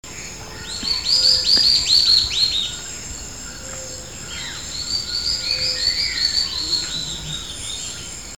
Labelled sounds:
Spot-backed Antbird (Hylophylax naevius)
- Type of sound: song
- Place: Bakhuys mountains, Suriname
- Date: 2006-05-02